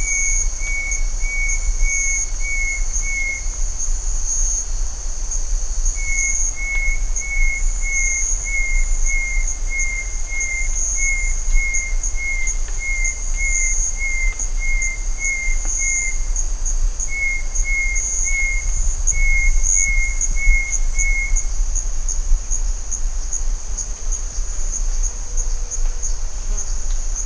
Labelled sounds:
Rondonia Bushbird (Clytoctantes atrogularis)
- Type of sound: song